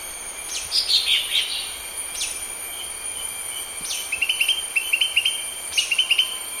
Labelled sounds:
Spectacled Bulbul (Ixodia erythropthalmos)
- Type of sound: call
- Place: Taman Negara, Pahang, Malaysia
- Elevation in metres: 100
- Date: 2013-09-10 10:30